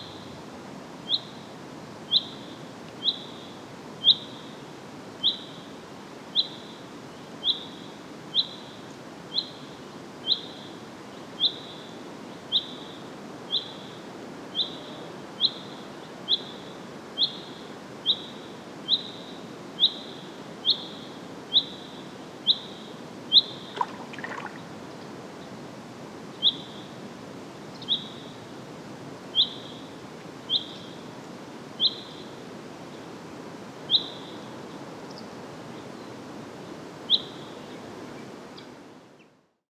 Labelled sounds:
Common Chaffinch (Fringilla coelebs)
- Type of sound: call